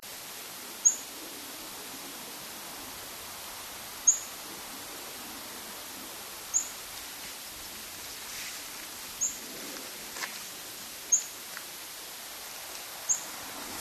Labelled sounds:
Ashy-throated Warbler (Phylloscopus maculipennis)
- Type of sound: call
- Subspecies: maculipennis
- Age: adult
- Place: 紫溪山风景区(Zikei mountain scenic area), Chuxiong Yi Autonomous Prefecture, Yunnan, China
- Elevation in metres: 2500
- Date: 2024-02-02 10:12
- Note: bird calling from rode side bushes this recording is mistakenly taken at the lowest quality of intake of my recorder, and so are most of my Yunnan recordings during the trip